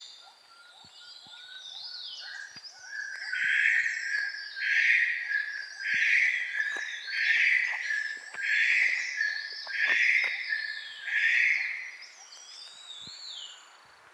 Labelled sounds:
Crimson-headed Partridge (Haematortyx sanguiniceps)
- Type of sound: song
- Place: Gunung Alab Resort, Crocker Range NP, Sabah, Borneo, Malaysia
- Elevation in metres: 1800
- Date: 2009-07-07 07:30